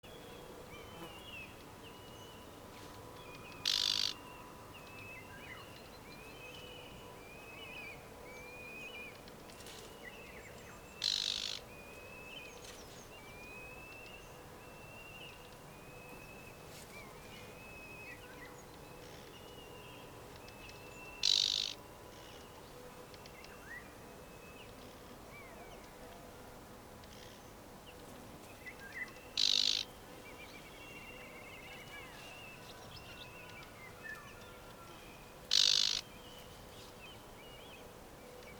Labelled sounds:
Paddyfield Warbler (Acrocephalus agricola)
- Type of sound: alarm call
- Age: adult
- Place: Novoe Arlanovo, Yalchiksky District, Chuvashia Republic, Russian Federation
- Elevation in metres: 120
- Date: 2023-07-23 05:00